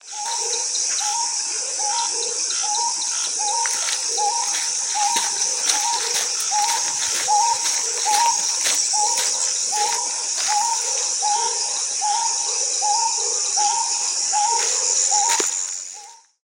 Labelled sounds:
Marbled Wood Quail (Odontophorus gujanensis)
- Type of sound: song
- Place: Roura, Beauséjour, French Guiana
- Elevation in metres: 110
- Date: 2020-02-25 19:00
- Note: Recorded at dusk with my cell phone